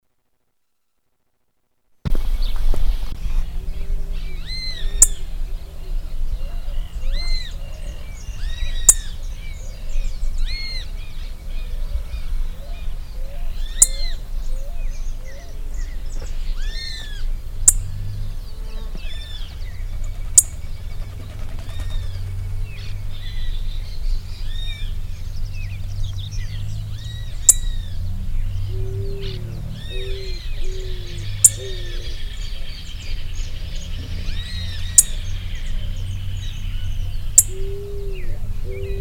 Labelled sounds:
Pampa Finch (Embernagra platensis)
- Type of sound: alarm call
- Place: Miramar, San Justo Department, Cordoba, Argentina
- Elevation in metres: 80
- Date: 2004-12-18 10:00